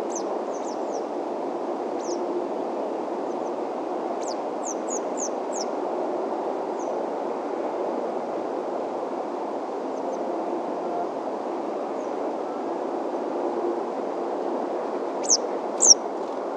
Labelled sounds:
Eastern Yellow Wagtail (Motacilla tschutschensis)
- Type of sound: nocturnal flight call
- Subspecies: taivana
- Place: 浙江, China
- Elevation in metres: 5
- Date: 2024-03-09 20:46